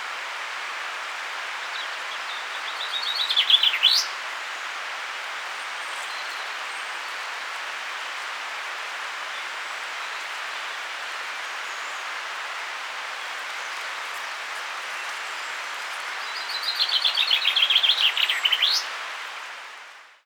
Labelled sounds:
Common Chaffinch (Fringilla coelebs)
- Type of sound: song